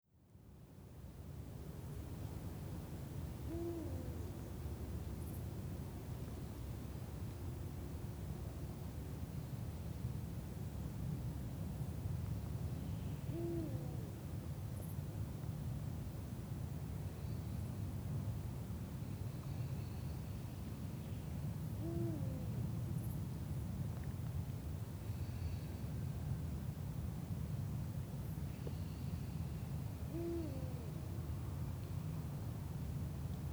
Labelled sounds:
Eurasian Eagle-Owl (Bubo bubo)
- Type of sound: song
- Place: Naturpark Stromberg-Heuchelberg, Baden-Württemberg, Germany
- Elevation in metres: 420
- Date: 2015-10-24
- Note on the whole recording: Dusk in mixed forest. Not exact location due to conservation